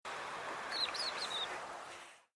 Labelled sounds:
Crested Lark (Galerida cristata)
- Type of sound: song
- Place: Veiga da Areosa (near Viana do Castelo), Viana do Castelo, Portugal
- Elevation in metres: 10
- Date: 2020-01-25 11:33